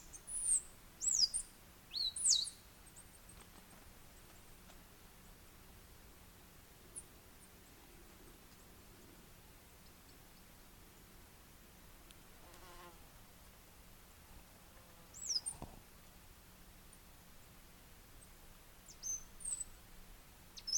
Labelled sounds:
Grey-browed Brushfinch (Arremon assimilis)